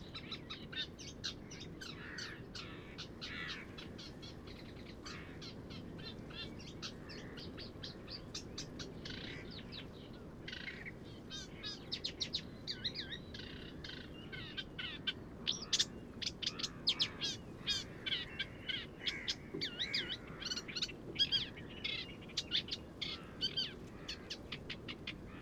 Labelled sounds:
Eurasian Reed Warbler (Acrocephalus scirpaceus)
- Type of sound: song